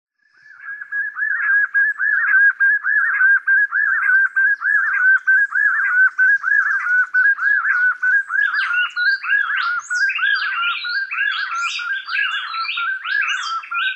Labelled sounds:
Black-fronted Wood Quail (Odontophorus atrifrons)
- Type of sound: Song
- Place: Chamicero del Perijá Proaves Reserve, Cesar, Colombia
- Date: 2021-11-12 05:45
- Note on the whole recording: Duet and song